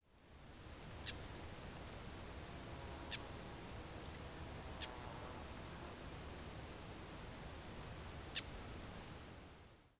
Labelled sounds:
Marmora's Warbler (Curruca sarda)
- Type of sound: call
- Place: Djebel Statir, Ouergech, Ghardimaou, Gouvernorat de Jendouba, Tunisia
- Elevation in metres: 1100
- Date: 2015-11-13 10:45